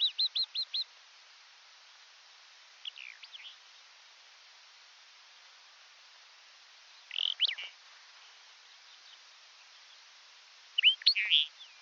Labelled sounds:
Rudd's Lark (Heteromirafra ruddi)